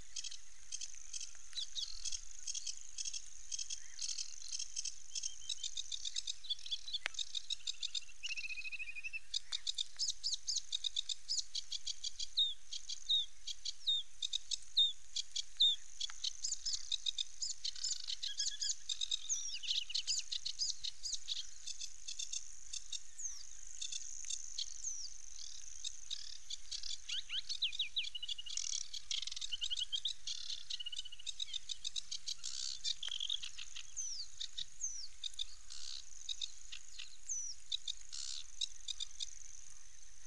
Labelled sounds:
Sedge Warbler (Acrocephalus schoenobaenus)
- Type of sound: song